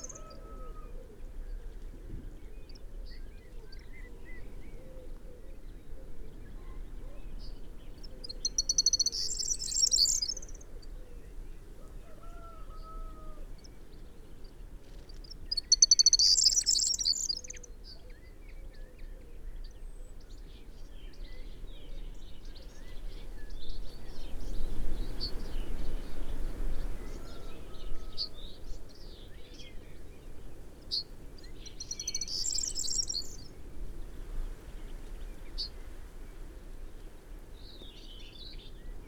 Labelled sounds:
Corn Bunting (Emberiza calandra)
- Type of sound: song